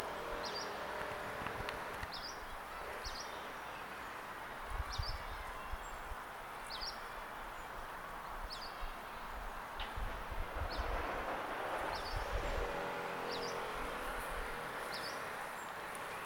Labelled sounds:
Hume's Leaf Warbler (Phylloscopus humei)
- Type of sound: call
- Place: Parc del Laberint d'Horta, Barcelona, Catalunya, Spain
- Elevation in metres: 160
- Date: 2024-02-13 16:00
- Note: Recording not modified. Suburban city park